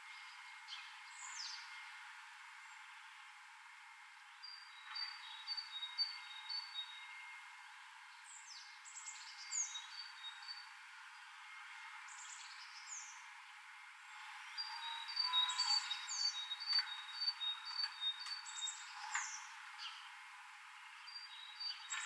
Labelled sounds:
Great Tit (Parus major)
- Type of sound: call